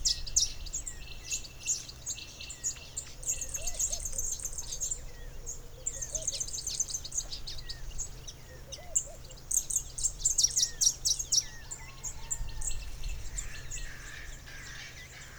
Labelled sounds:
Golden-backed Bishop (Euplectes aureus)
- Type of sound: song